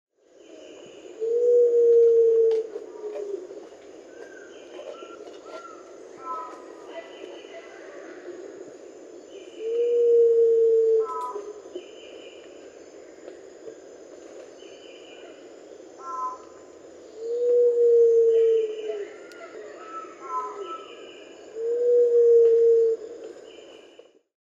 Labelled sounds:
Grey-chested Dove (Leptotila cassinii)
- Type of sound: song
- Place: Plantation trail, Panama
- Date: 2015-02-21 6:00